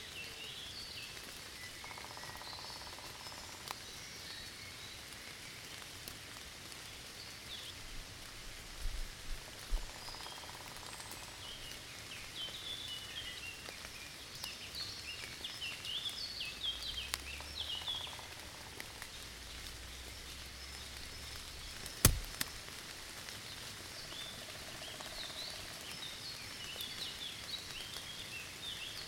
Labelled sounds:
Black Woodpecker (Dryocopus martius)
- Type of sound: drumming
- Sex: female
- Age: adult
- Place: Gmina Szerzyny (near Szerzyny), tarnowski, małopolskie, Poland
- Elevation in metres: 350
- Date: 2019-05-24 10:26